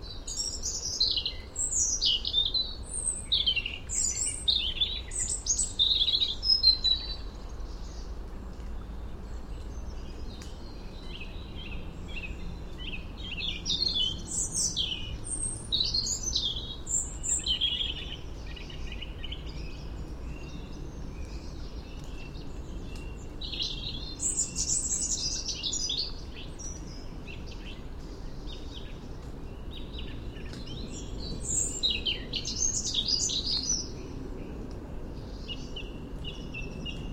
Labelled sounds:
European Robin (Erithacus rubecula)
- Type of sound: song